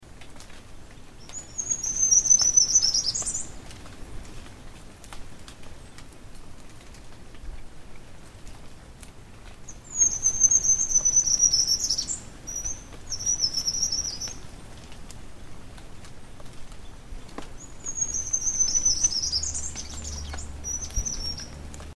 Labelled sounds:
Bluish Flowerpiercer (Diglossa caerulescens)
- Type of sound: song
- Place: Napo, Guacamayos ridge, Ecuador
- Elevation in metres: 2300
- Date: 2012-12-26 08:30